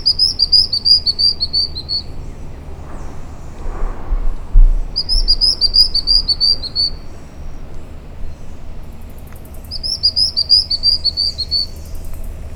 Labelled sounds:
White-bibbed Antbird (Myrmoderus loricatus)
- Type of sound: song